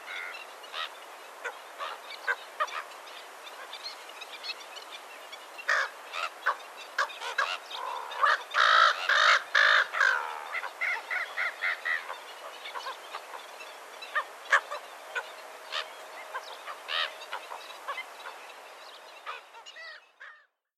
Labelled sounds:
Slender-billed Gull (Chroicocephalus genei)
- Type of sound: call